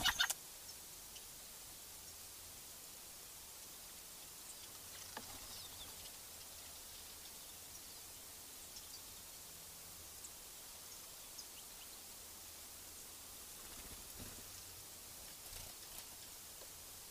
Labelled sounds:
Fieldfare (Turdus pilaris)